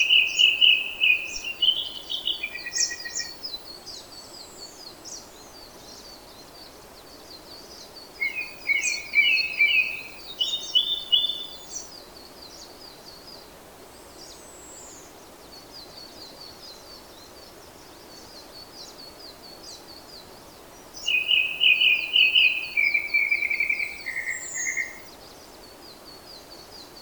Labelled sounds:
Song Thrush (Turdus philomelos)
- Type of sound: song